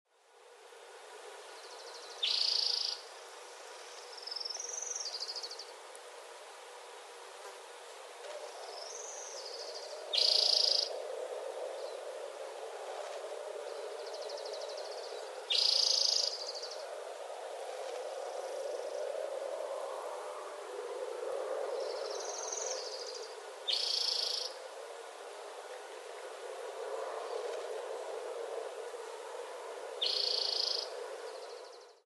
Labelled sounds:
Spotted Towhee (Pipilo maculatus)
- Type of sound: song
- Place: John Dean PP, North Saanich, British Columbia, Canada
- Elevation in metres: 300
- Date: 2012-05-10 12:30